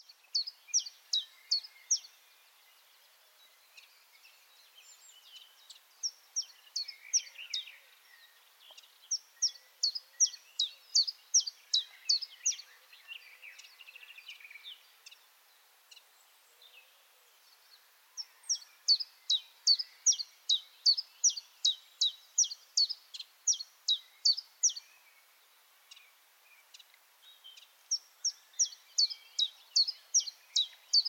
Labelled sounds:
Common Chiffchaff (Phylloscopus collybita)
- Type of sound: song
- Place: The Hurtwood, Surrey, England, United Kingdom
- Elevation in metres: 180
- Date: 2020-05-25 06:55